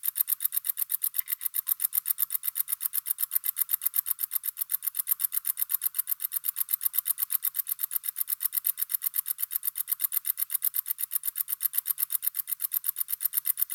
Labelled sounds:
Abruzzo Wart-biter (Decticus aprutianus)
- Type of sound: calling song